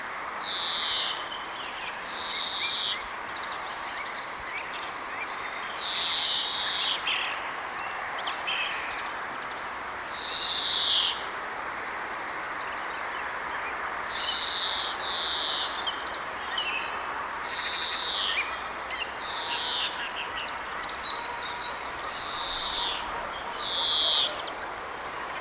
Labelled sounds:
European Greenfinch (Chloris chloris)
- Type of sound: call
- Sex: female, male
- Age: adult
- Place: Oldington, Kidderminster, Worcestershire, England, United Kingdom
- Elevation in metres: 40
- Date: 2022-01-30 07:00
- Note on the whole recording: Approximately six birds calling from a large tangled hedgerow alongside canal